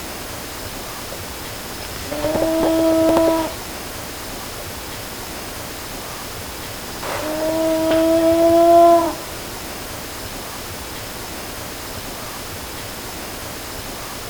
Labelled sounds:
Blyth's Tragopan (Tragopan blythii)
- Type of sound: song
- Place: Sunderview, Eaglenest, Arunachal Pradesh, India
- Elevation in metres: 2500
- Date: 2024-02-23 08:00